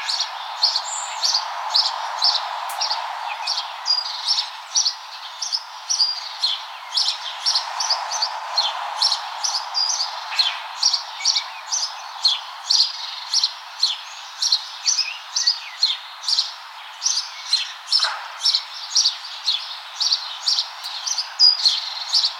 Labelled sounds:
House Sparrow (Passer domesticus)